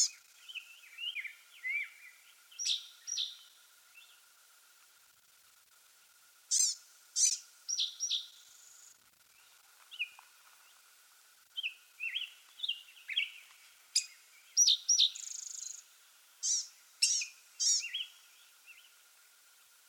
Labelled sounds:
Blue-grey Gnatcatcher (Polioptila caerulea)